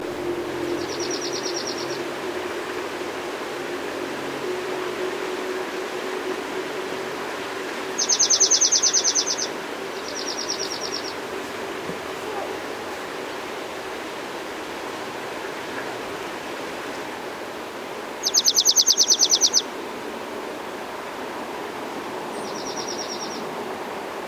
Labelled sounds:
Dark-eyed Junco (Junco hyemalis)
- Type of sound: song
- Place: Buckhorn Campground, San Gabriel Mountains, Los Angeles County, California, United States
- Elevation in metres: 2000
- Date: 2015-02-15 12:22
- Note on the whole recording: Different songs from two oregon dark-eyed juncos. Recorded while the juncos were feeding on the ground at distances as close as three meters. High-pitched calls from a sooty fox sparrow are also audible in the background. Loud noise from a nearby creek is also audible. Equipment: Olympus LS-10s, Telinga 22 inch dish, and a Sennheiser ME62 microphone. Modifications to the file: cropped